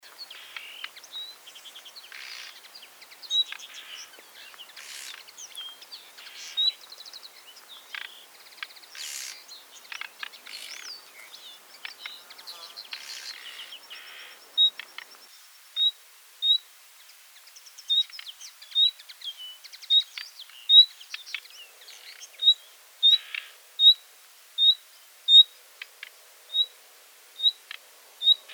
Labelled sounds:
Common Nightingale (Luscinia megarhynchos)
- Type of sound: alarm call, begging call, call
- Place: Castricum, Castricum, Noord-Holland, Netherlands
- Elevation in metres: 10
- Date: 2019-06-15 17:05